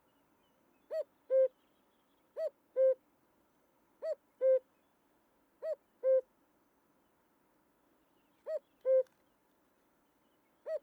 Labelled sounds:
Common Cuckoo (Cuculus canorus)
- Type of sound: call